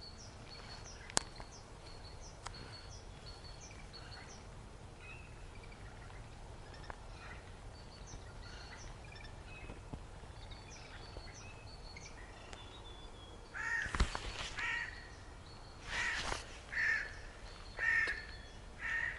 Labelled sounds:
Eurasian Jay (Garrulus glandarius)